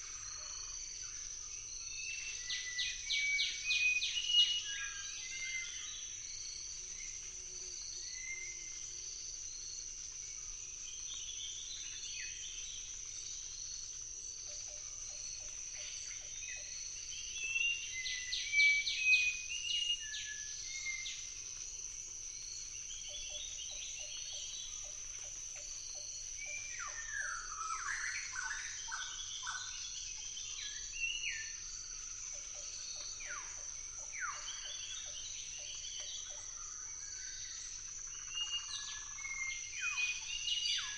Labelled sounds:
Sooty-capped Babbler (Malacopteron affine)
- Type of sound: song